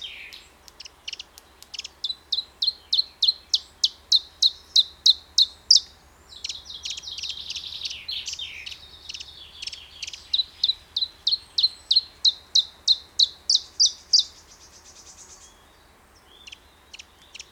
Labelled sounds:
Iberian Chiffchaff (Phylloscopus ibericus)
- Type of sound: song